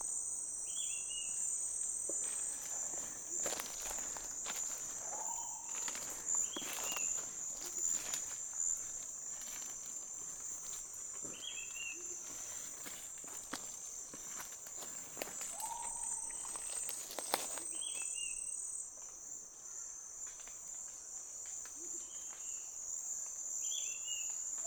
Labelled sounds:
Tiny Tyrant-Manakin (Tyranneutes virescens)
- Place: Cachoeira da Onça, Brazil
- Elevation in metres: 80
- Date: 2020-12-23 15:00